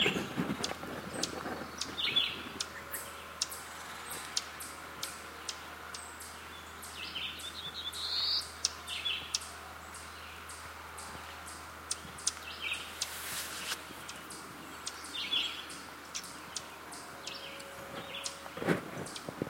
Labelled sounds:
Black-throated Blue Warbler (Setophaga caerulescens)
- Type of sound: call
- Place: Algonquin Highlands, Haliburton County, Ontario, Canada
- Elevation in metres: 380
- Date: 2015-07-14 11:00
- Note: This is a poor example because something is chipping in the background and confusing things but it is my first record of call notes for this species. Calling from hardwood forest. On Duck Bay Rd